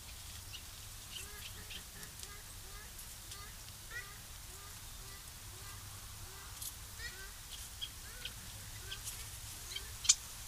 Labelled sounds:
African Reed Warbler (Acrocephalus baeticatus)